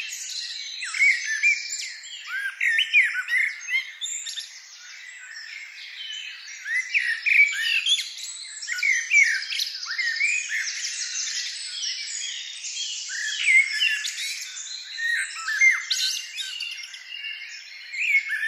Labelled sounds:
Common Blackbird (Turdus merula)
- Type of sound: song